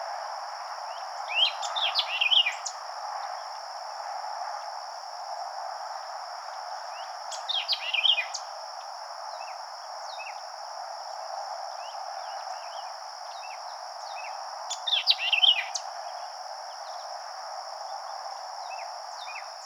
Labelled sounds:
White-eyed Vireo (Vireo griseus)
- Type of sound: song